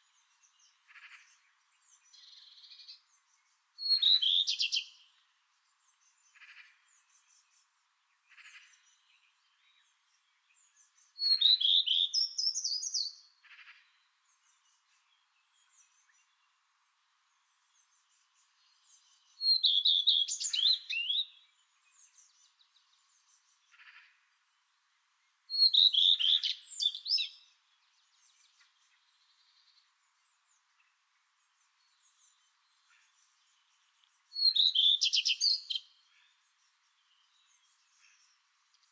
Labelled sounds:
Common Redstart (Phoenicurus phoenicurus)
- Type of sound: song